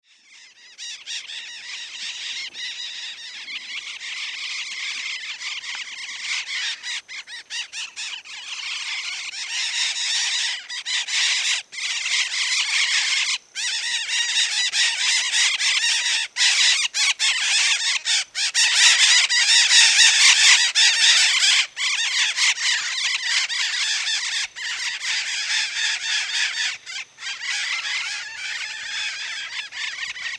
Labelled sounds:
Red-shouldered Macaw (Diopsittaca nobilis)
- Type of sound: call
- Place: El Pauji, Venezuela
- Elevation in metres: 900
- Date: 2010-12-02
- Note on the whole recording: a group of 20-22 birds